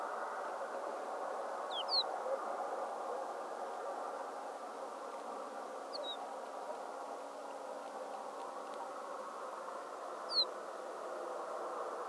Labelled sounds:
Temminck's Lark (Eremophila bilopha)
- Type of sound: call
- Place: Izoumgane, Tinghir Province, Drâa-Tafilalet, Morocco
- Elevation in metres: 1600
- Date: 2024-03-13 08:30